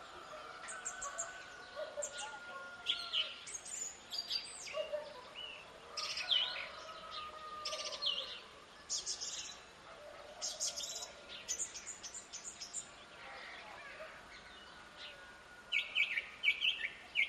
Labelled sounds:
Song Thrush (Turdus philomelos)
- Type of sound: song